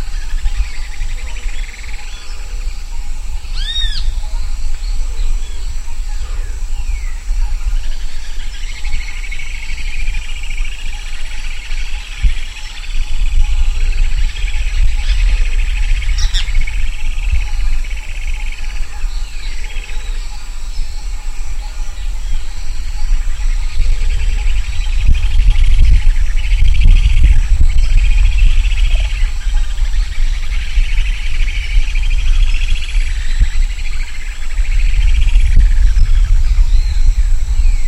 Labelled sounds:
Purus Jacamar (Galbalcyrhynchus purusianus)
- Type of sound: song